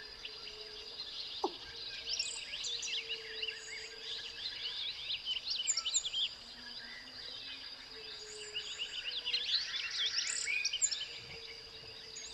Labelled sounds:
Lesser Roadrunner (Geococcyx velox)
- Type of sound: call